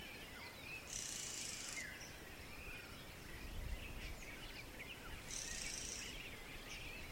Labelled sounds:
Red-billed Oxpecker (Buphagus erythrorynchus)
- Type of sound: call
- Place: Ol Pajeta Conservancy, Laikipia, Kenya
- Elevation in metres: 1800
- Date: 2015-05-02 08:00